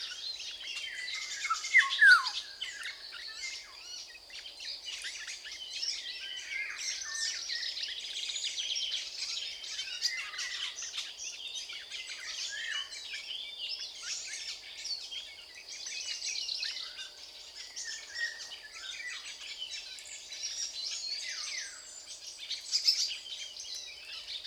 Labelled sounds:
Eurasian Golden Oriole (Oriolus oriolus)